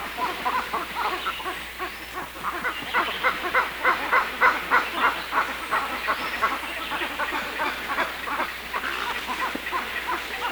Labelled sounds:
Boat-billed Heron (Cochlearius cochlearius)
- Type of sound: call